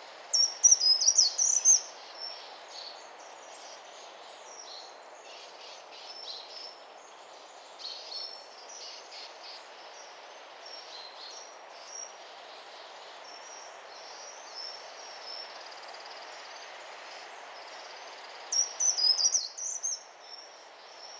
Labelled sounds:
Short-toed Treecreeper (Certhia brachydactyla)
- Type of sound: song